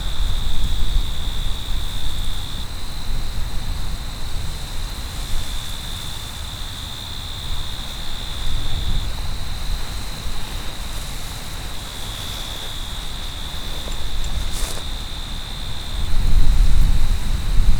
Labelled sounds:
Black-horned tree cricket (Oecanthus nigricornis)
- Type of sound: calling song
- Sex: male
- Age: adult
- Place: Croton Point Park, Croton-on-Hudson, Westchester County, New York, United States
- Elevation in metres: 30
- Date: 2023-09-22 15:18
- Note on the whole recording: Windy and partly cloudy. Ambient temperature may not reflect cricket's temperature. The low frequency and rapid pulse rate make this one sound rather like O. forbesi